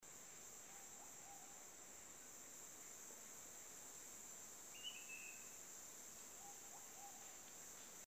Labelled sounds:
Ruddy Pigeon (Patagioenas subvinacea)
- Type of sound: song
- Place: Almeirim/Pará, Brazil
- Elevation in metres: 80
- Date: 2011-07-15 08:00